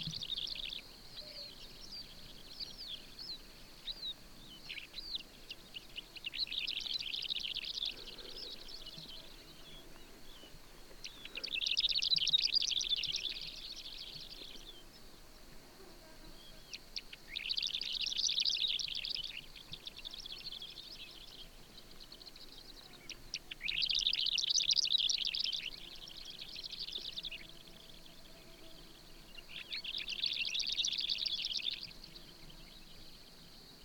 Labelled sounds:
Mediterranean Short-toed Lark (Alaudala rufescens)